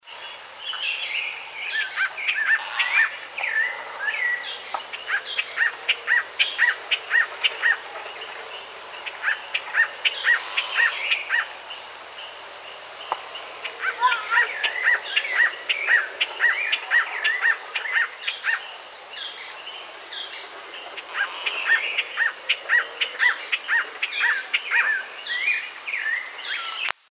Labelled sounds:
Rio Branco Antbird (Cercomacra carbonaria)
- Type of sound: song
- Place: Roraima. Rio Uraricoera. Ferry on RR-319, Brazil
- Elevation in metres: 70
- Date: 2001-07-10 17:20
- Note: dense riverine vegetation